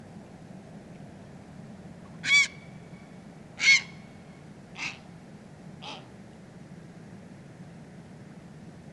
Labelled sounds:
Grey Heron (Ardea cinerea)
- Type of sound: nocturnal flight call
- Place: Ballyvoge, Cork, County Cork, Ireland
- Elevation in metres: 50
- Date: 2022-04-17 02:00